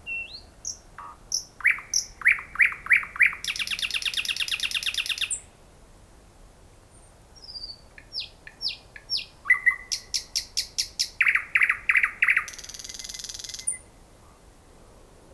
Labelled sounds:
Thrush Nightingale (Luscinia luscinia)
- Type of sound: song